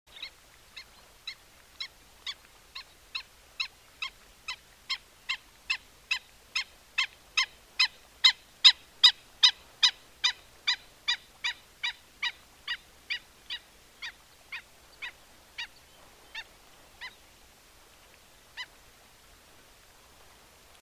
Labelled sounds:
Black-winged Stilt (Himantopus himantopus)
- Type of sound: call
- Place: salinas de bonanza, sanlúcar de barrameda, cádiz, andalucía, Spain
- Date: 2016-08-07